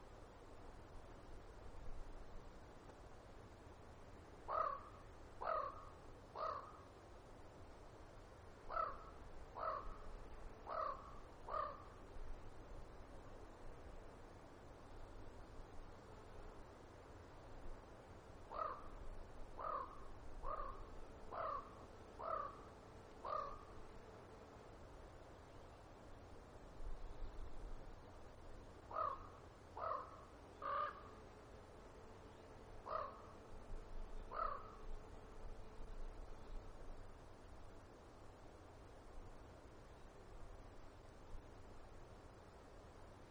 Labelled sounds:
Northern Raven (Corvus corax)
- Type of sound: call